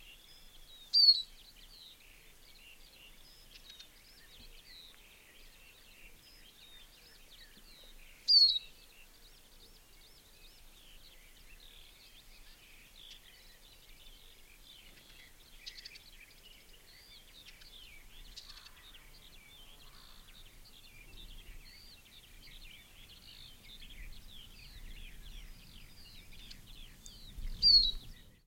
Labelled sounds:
Eurasian Siskin (Spinus spinus)
- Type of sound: call